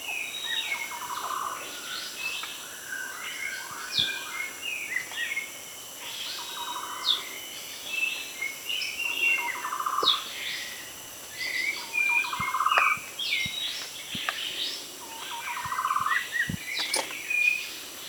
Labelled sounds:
Green Broadbill (Calyptomena viridis)
- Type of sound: call
- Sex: male
- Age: adult
- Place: Rainforest Discovery Center, Sepilok, Sabah, Borneo, Malaysia
- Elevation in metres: 20
- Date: 2022-07-03 13:30